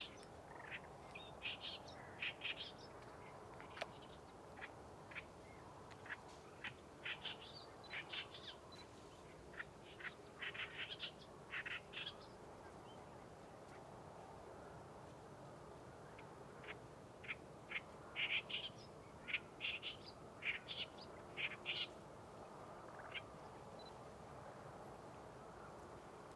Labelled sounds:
Clamorous Reed Warbler (Acrocephalus stentoreus)
- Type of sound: song
- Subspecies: brunnescens
- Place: Al Jubail, Jubail, Eastern Province, Saudi Arabia
- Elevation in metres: 0
- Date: 2021-11-19 07:30